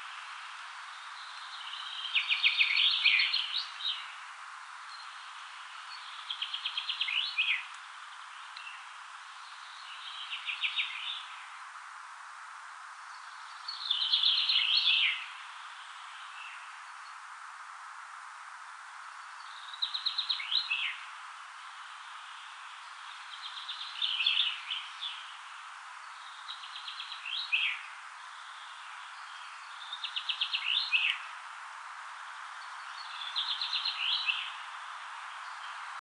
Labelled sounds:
Common Chaffinch (Fringilla coelebs)
- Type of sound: song